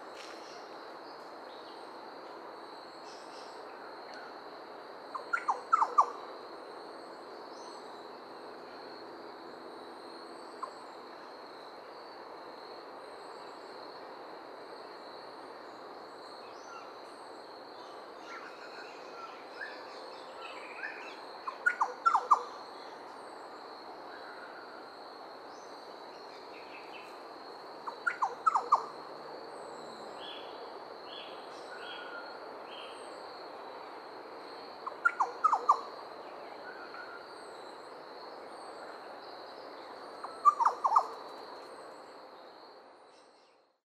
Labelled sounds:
Green Oriole (Oriolus flavocinctus)